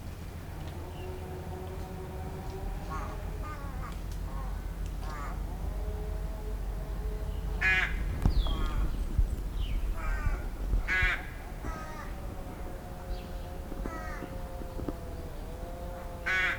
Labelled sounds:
Rook (Corvus frugilegus)
- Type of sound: call